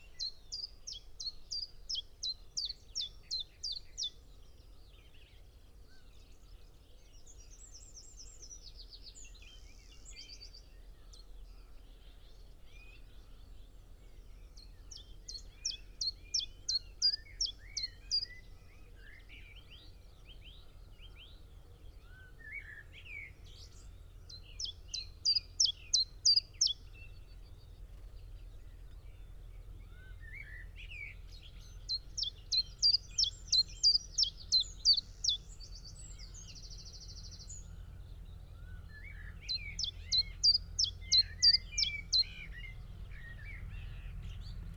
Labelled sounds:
Common Chiffchaff (Phylloscopus collybita)
- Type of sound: song